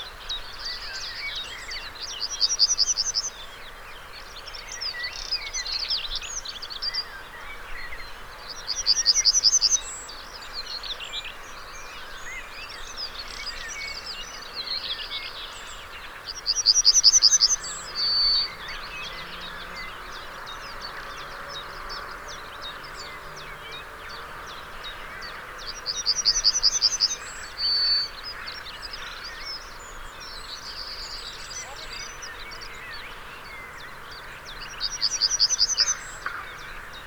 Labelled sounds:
Yellowhammer (Emberiza citrinella)
- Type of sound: song
- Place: Welwyn Hatfield (near Hatfield), Hertfordshire, England, United Kingdom
- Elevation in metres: 80
- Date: 2023-06-11 05:42